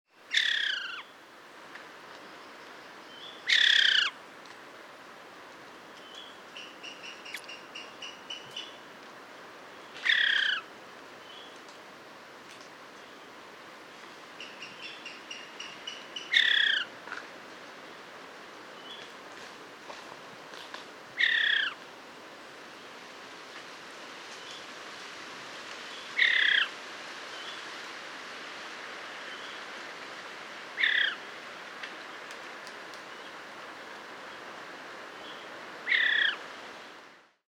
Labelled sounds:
Collared Trogon (Trogon collaris)
- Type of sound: call
- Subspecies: aurantiiventris
- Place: Altos del Maria area, Panama
- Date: 2015-02-26 14:00